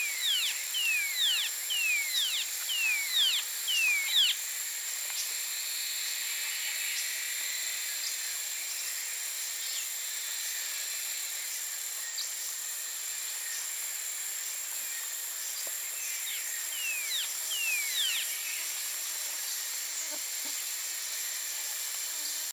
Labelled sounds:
White-bellied Seedeater (Sporophila leucoptera)
- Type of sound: song